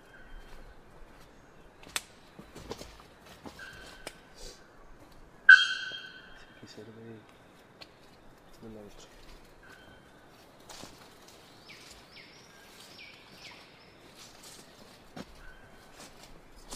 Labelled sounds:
Bare-throated Bellbird (Procnias nudicollis)
- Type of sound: song